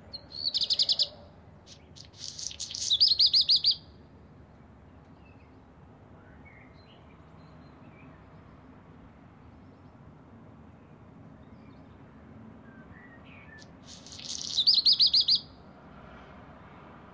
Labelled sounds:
Black Redstart (Phoenicurus ochruros)
- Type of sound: song